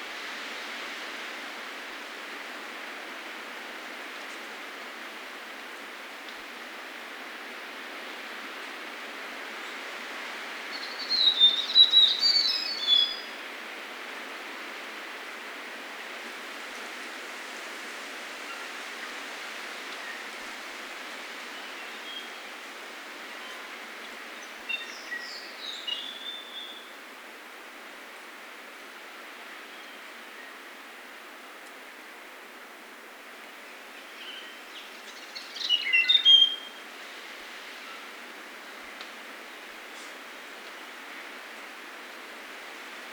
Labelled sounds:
Pipipi (Mohoua novaeseelandiae)
- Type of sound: song